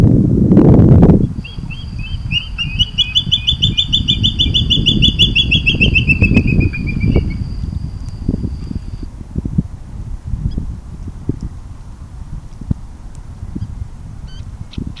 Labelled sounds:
Senegal Thick-knee (Burhinus senegalensis)
- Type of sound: call, song
- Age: adult
- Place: Limawa (by the bank of River Benue) Jimeta, Adamawa, Nigeria
- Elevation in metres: 150
- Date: 2020-11-26 05:00